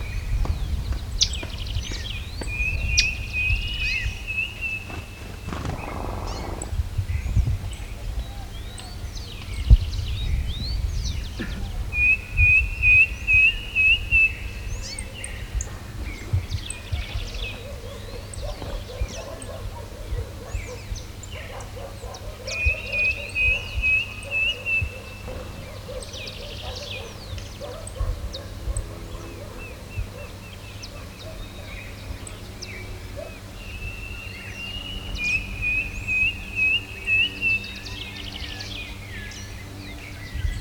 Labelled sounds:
Striped Cuckoo (Tapera naevia)
- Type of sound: song